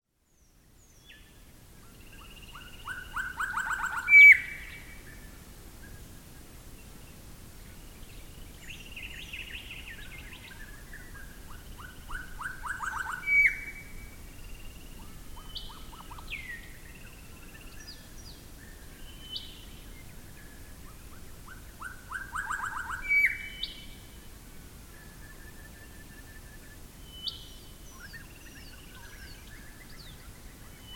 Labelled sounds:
Grey Shrikethrush (Colluricincla harmonica)
- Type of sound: dawn song
- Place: Gluepot, Pastoral Unincorporated Area, South Australia, Australia
- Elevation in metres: 80
- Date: 2022-09-09 06:20
- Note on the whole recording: Recorded opposite Bellbird Campsite, part of the dawn chorus. Overcast skies. Thanks to Tim Morris for identification in Forum